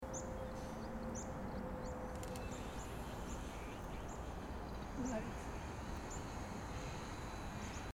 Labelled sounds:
Water Pipit (Anthus spinoletta)
- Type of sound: flight call
- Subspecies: blakistoni
- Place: Olympic Forest Park, Beijing, China
- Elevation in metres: 40
- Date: 2021-11-23 08:30